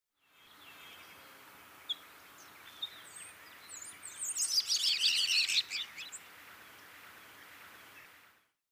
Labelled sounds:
Abert's Towhee (Melozone aberti)
- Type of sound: call
- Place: Cattle Call Park, Brawley, Imperial County, California, United States
- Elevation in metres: -50
- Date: 2012-03-14 10:33